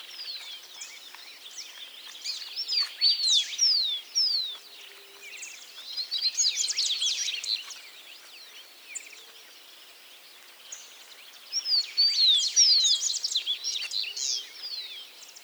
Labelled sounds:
Double-collared Seedeater (Sporophila caerulescens)
- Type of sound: song